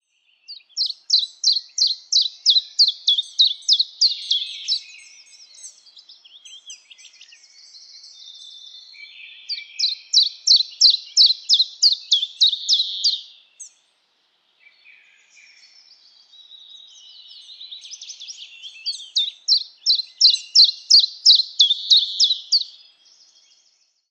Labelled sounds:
Common Chiffchaff (Phylloscopus collybita)
- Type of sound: song
- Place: Bådahällan, Umeå Municipality, Västerbotten County, Sweden
- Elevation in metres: 0
- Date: 2023-05-14 07:00